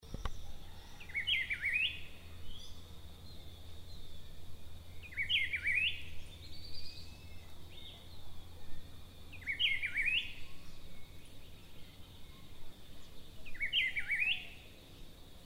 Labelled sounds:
Rufous-browed Peppershrike (Cyclarhis gujanensis)
- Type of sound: song
- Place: Reserva Forestal Protectora (RFP) Cerro de Quininí, Tibacuy, Cundinamarca, Colombia
- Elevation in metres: 1700
- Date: 2015-09-12 06:20